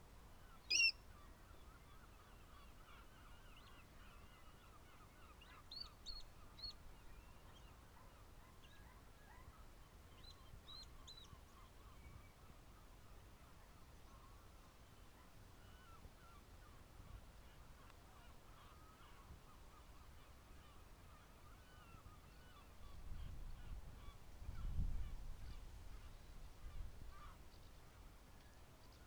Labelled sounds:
Water Rail (Rallus aquaticus)